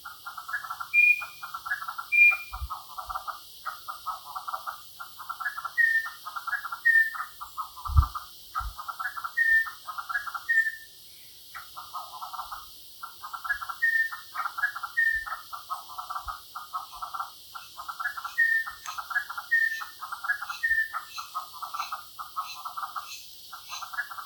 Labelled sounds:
Song Wren (Cyphorhinus phaeocephalus)